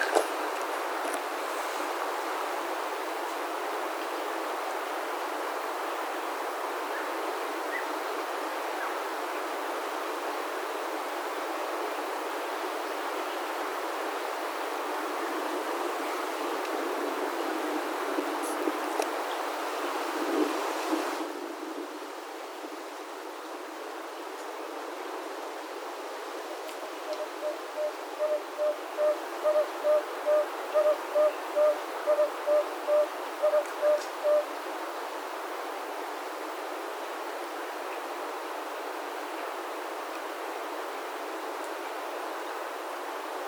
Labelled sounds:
Whiskered Screech Owl (Megascops trichopsis)